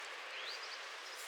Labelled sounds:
Common Rosefinch (Carpodacus erythrinus)
- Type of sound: call
- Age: juvenile
- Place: Île-de-Sein, Finistère, Bretagne, France
- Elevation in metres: 0
- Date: 2021-09-30 10:00